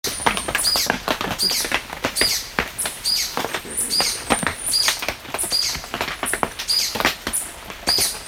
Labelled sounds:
Golden-crowned Flycatcher (Myiodynastes chrysocephalus)
- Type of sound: call
- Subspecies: minor
- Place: Santa Rosa Bird Lodge (The Birdwatcher's House), Ecuador
- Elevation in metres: 2100
- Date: 2019-01-14 06:30